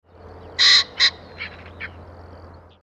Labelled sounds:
Common Pheasant (Phasianus colchicus)
- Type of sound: call
- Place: Kirschgartshausen, Mannheim, Germany
- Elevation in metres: 90
- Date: 2010-04-05 8:00
- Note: Recording Equipment: Telinga Pro7 + Tascam HDP2